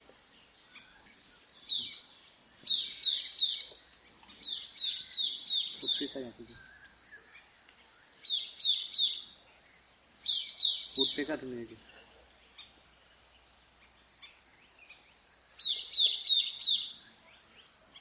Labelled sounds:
Sultan Tit (Melanochlora sultanea)
- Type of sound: call
- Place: Nameri National Park, India
- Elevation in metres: 100
- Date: 2015-11-26 08:00